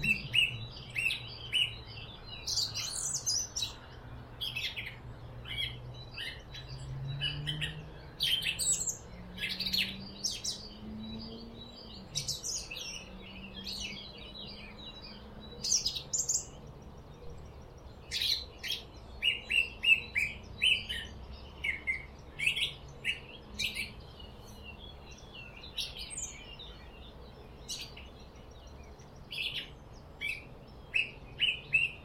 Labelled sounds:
Song Thrush (Turdus philomelos)
- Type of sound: song